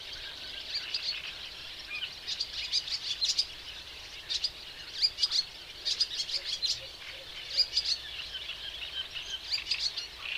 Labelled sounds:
Barn Swallow (Hirundo rustica)
- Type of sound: song